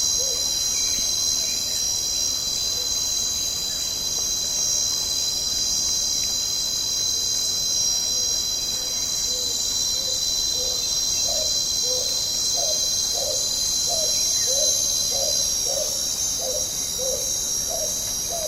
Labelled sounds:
Narina Trogon (Apaloderma narina)
- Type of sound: song